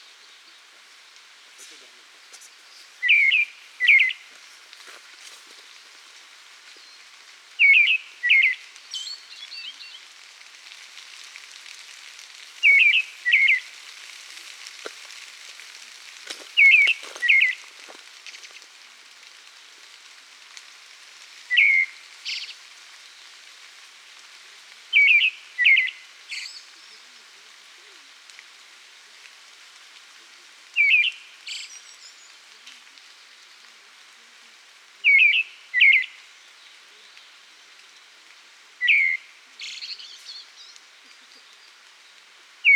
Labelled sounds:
Eyebrowed Thrush (Turdus obscurus)
- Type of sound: song